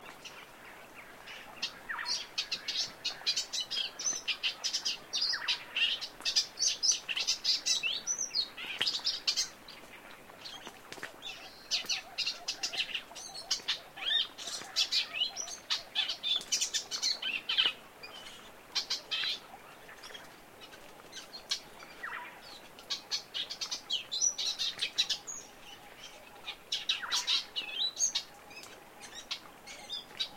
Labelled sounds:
Eurasian Reed Warbler (Acrocephalus scirpaceus)
- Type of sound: song
- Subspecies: scirpaceus
- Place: Île du Lamantin, Parc du W, Niger
- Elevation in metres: 180
- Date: 2018-12-11 16:30
- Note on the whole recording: Same bird as in XC447310. In a bush by the side of the river. Common wintering species in this area